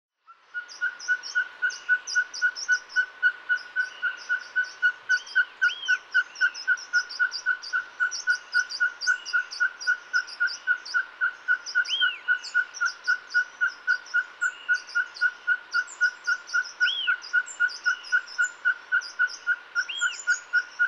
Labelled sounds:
Austral Pygmy Owl (Glaucidium nana)
- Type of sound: song
- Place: Reserva Nacional Altos de Lircay, VII Región, Chile
- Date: 2018-12-01 08:00